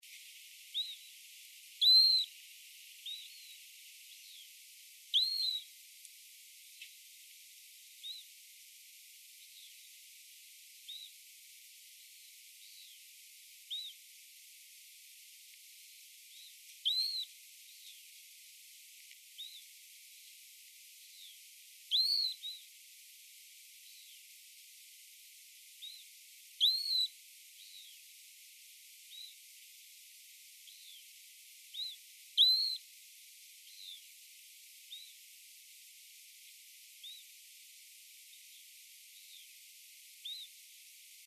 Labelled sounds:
Red-rumped Bush Tyrant (Cnemarchus erythropygius)
- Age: adult
- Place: Bogotá, PNN Sumapaz, Colombia
- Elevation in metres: 3600
- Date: 2020-01-03 10:30